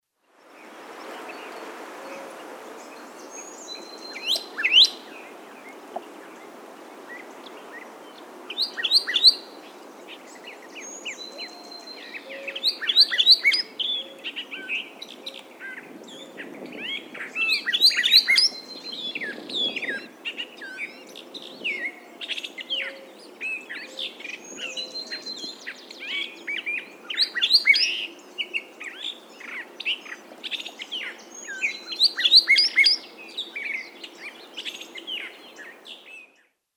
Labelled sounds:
Pyrrhuloxia (Cardinalis sinuatus)
- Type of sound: song
- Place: Edinburg, Hidalgo, Texas, United States
- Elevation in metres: 20
- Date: 2017-04-26 08:00
- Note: Natural song from a bird (same as in XC368453) perched in dead mesquite branches about 4m up amid Prosopis-dominated open South Texas brushland